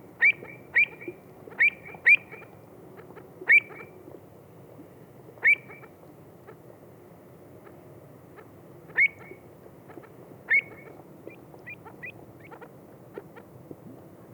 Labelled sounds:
Pied Avocet (Recurvirostra avosetta)
- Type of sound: call